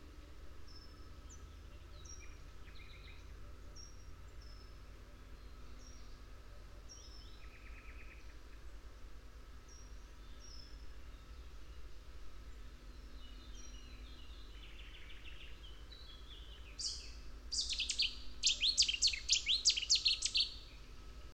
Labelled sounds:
Cetti's Warbler (Cettia cetti)
- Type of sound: song